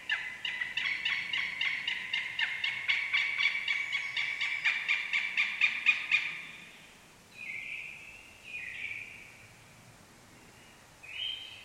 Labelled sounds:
Northern Goshawk (Accipiter gentilis)